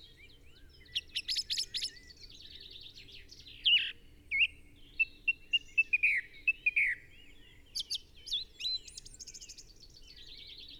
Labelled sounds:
Song Thrush (Turdus philomelos)
- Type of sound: song